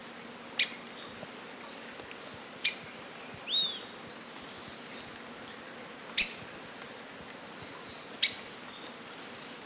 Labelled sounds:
Silver-beaked Tanager (Ramphocelus carbo)
- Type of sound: call
- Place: Upper escalera, Bolivar, Venezuela
- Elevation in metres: 1000
- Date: 2002-07-27 09:00
- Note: ID certainty 100%. (Archiv. tape 154 side B track 3 seq. A)